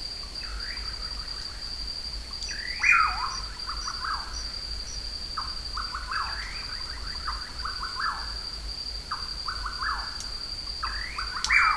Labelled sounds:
Pauraque (Nyctidromus albicollis)
- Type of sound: song